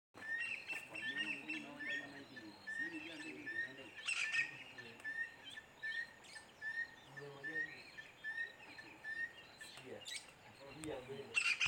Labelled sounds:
Helmeted Guineafowl (Numida meleagris)
- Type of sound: song
- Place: Oliver's camp, Tarangire NP, Tanzania
- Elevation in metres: 1100
- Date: 2020-02-22 07:10